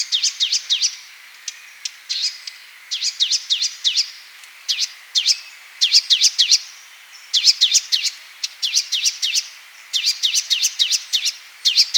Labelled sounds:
Variable Sunbird (Cinnyris venustus)
- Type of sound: call
- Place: National Museums of Kenya, Nairobi, Kenya
- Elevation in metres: 1700
- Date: 2022-04-10 08:00